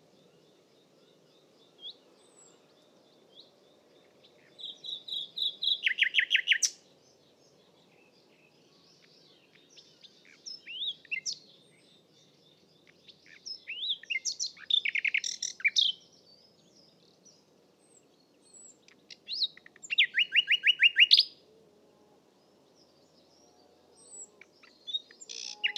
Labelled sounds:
Common Nightingale (Luscinia megarhynchos)
- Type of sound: song